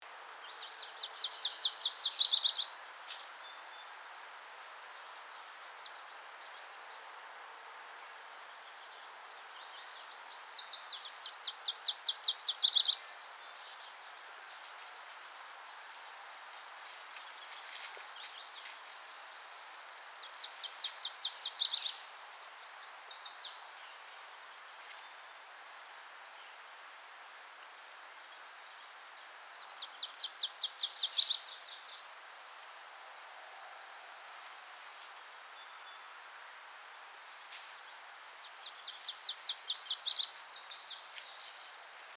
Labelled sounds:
Myrtle Warbler (Setophaga coronata)
- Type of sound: song
- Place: Gooseberry Falls State Park, Lake, Minnesota, United States
- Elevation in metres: 220
- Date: 2013-06-15 14:09
- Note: Singing from mid-level in a birch tree in a clearing in mixed woodland. Quite a lot of wind and traffic noise from nearby highway. High-pass filter below 2kHz. Recorded with Olympus LS-10S and Senneheiser ME66